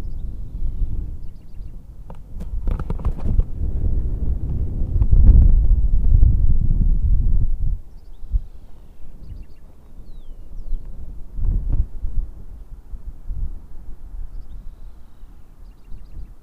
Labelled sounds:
Puna Pipit (Anthus brevirostris)
- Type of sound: song